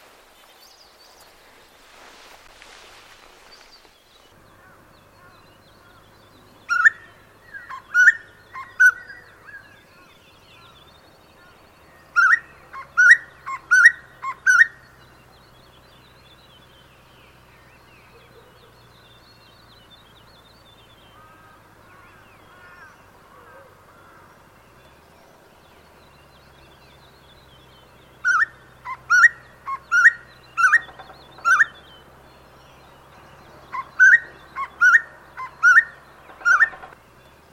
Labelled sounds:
Giant Laughingthrush (Ianthocincla maxima)